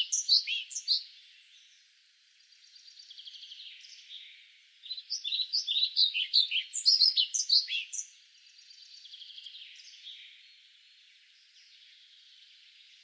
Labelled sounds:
European Pied Flycatcher (Ficedula hypoleuca)
- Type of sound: song